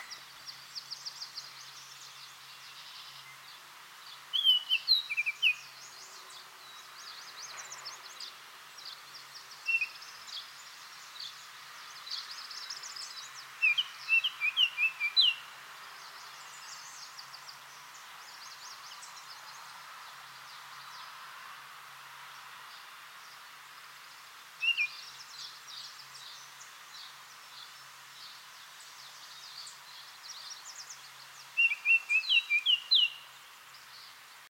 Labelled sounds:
Baltimore Oriole (Icterus galbula)
- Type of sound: song